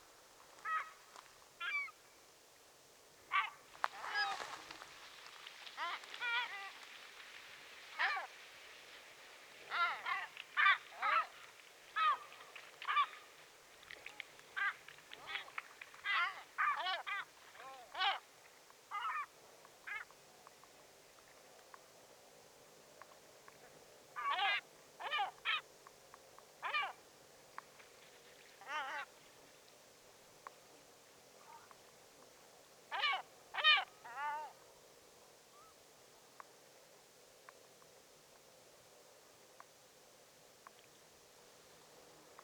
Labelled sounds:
Vega Gull (Larus vegae)
- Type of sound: call, flight call
- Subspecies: mongolicus
- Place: Ögiy, Ulziit, Arkhangai, Mongolia
- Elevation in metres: 1300
- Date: 2022-09-08 19:00